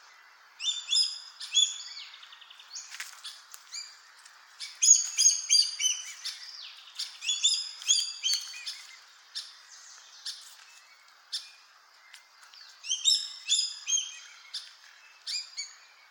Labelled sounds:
Common Black Hawk (Buteogallus anthracinus)
- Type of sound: song